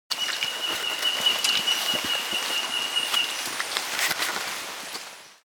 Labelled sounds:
Narino Tapaculo (Scytalopus vicinior)
- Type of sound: song
- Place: REFUGIO PAZ DE LAS AVES, Metropolitan District of Quito, Pichincha, Ecuador
- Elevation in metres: 1900
- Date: 2014-11-12 07:53
- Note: Calls of a consistent pitch and rhythm